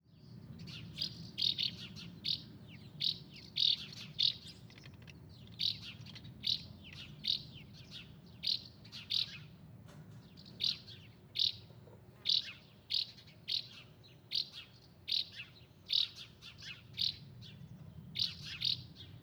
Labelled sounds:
Common House Martin (Delichon urbicum)
- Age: adult
- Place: Arrondissement de Tulle (near Salon-la-Tour), Corrèze, Nouvelle-Aquitaine, France
- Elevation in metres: 400
- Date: 2023-07-10 15:00